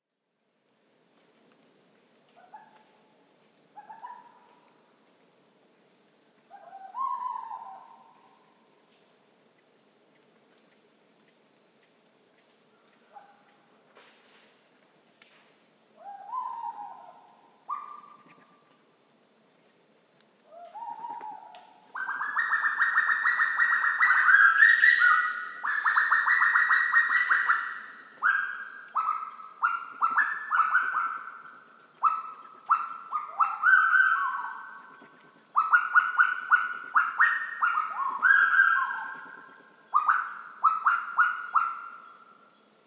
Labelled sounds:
Black-billed Koel (Eudynamys melanorhynchus)
- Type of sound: call
- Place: Sulawesi: Tangkoko lowlands, Indonesia
- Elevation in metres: 30
- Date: 2018-05-04 18:00